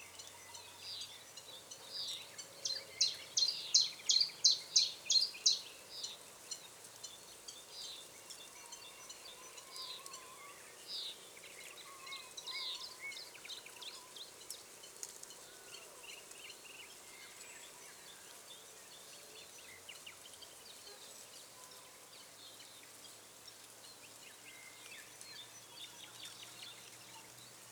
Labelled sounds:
Common Chiffchaff (Phylloscopus collybita)
- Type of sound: song